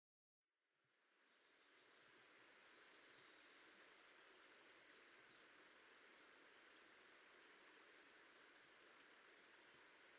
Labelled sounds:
Blackpoll Warbler (Setophaga striata)
- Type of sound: song
- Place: Healy, Denali, Alaska, United States
- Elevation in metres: 420
- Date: 2016-06-06 05:30